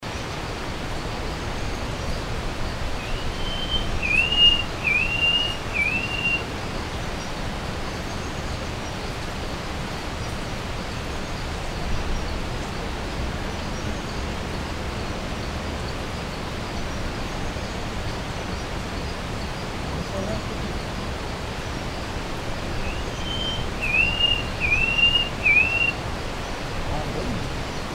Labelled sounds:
Forest Rock Thrush (Monticola sharpei)
- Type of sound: song
- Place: Ranomafana National Park, Fianarantsoa, Madagascar
- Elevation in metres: 1100
- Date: 2013-11-07 16:00